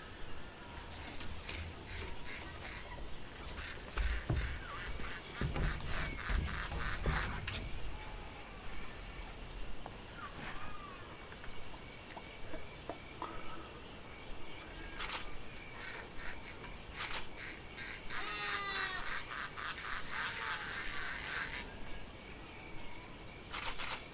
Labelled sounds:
Hadada Ibis (Bostrychia hagedash)
- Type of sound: song